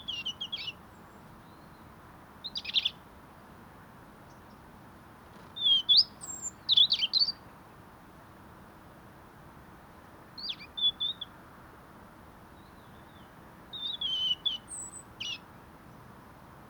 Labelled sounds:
European Robin (Erithacus rubecula)